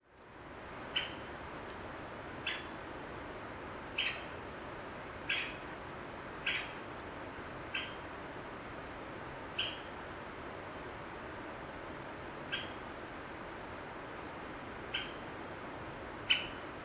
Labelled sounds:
White-backed Woodpecker (Dendrocopos leucotos)
- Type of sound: call
- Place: Umeå stad, Västerbottens län, Sweden
- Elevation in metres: 10
- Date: 2021-04-15 06:00